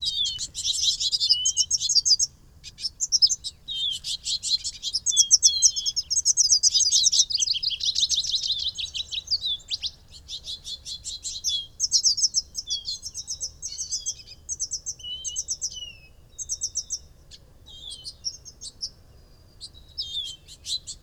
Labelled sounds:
Lesser Goldfinch (Spinus psaltria)
- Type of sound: call, song
- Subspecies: psaltria
- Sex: female, male
- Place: Presa San Ildefonso, Aculco, Estado de México, Mexico
- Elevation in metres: 2300
- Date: 2017-08-18 09:00
- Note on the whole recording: wildtronics mono amplified DR05 audacity, amplified and Aufilter three males and one females. Lot of song produced perched or chasing each other, the song is produce in flight with all the body inflated like a courtship